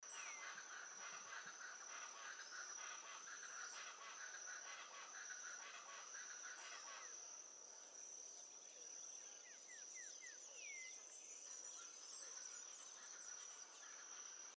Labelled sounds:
Speckled Chachalaca (Ortalis guttata)
- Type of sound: call
- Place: Manu, Manu, Madre de Dios, Peru
- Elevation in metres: 500
- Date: 2017-10-24 05:30